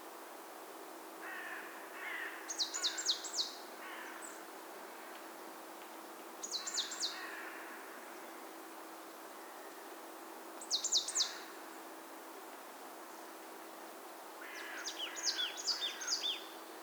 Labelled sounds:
Marsh Tit (Poecile palustris)
- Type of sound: song